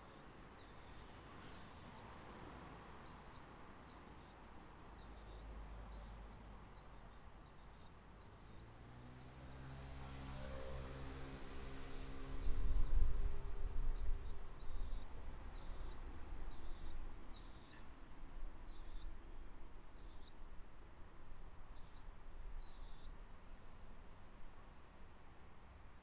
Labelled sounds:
Rock Dove (Columba livia)
- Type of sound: begging call